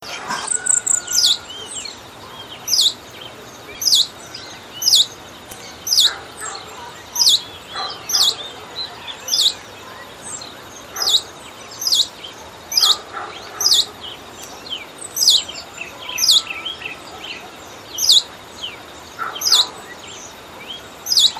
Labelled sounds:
Swallow-tailed Hummingbird (Eupetomena macroura)
- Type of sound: song
- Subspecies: macroura
- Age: adult
- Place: Setor Samambaia, mata seca, perto da UFG-Agronomia, Goiânia-Goiás, Brazil
- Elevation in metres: 750
- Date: 2020-05-02 6:22
- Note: Canto de amanhecer